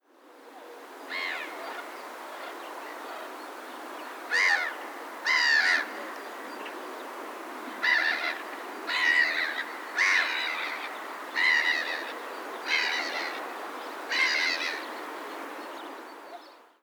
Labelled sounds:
Black-headed Gull (Chroicocephalus ridibundus)
- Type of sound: call, flight call
- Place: Tychy, Tychy, śląskie, Poland
- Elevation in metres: 260
- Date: 2020-03-07 13:03